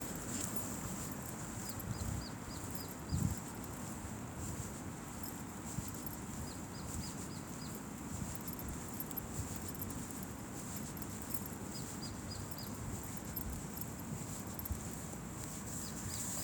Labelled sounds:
Marsh Tit (Poecile palustris)
- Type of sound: song
- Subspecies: palustris
- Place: Gmina Porąbka (near Międzybrodzie Bialskie), Powiat bielski, Śląskie, Poland
- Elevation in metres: 300
- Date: 2023-12-28 12:17
- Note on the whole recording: Mixed mountain forest